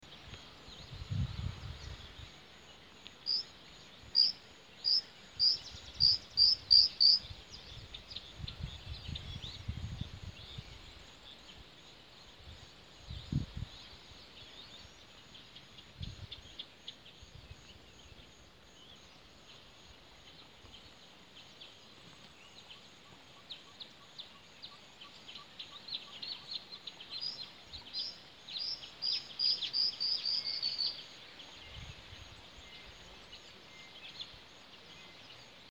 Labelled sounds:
Highland Rush Warbler (Bradypterus centralis)
- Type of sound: song
- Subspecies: elgonensis
- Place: Kapenguria Road, Lower Kabete, Nairobi, Kenya
- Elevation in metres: 1800
- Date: 2020-03-12 12:30